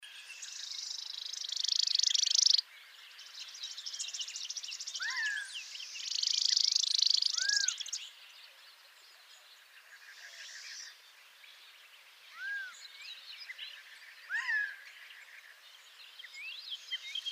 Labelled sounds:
Chipping Sparrow (Spizella passerina)
- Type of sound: song
- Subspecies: arizonae
- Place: Portal, Arizona, United States
- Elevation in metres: 1400
- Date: 2015-04-23 07:32
- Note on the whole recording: at least two birds singing down inside short mesquites; wintering birds giving several different types of songs, also a few seep notes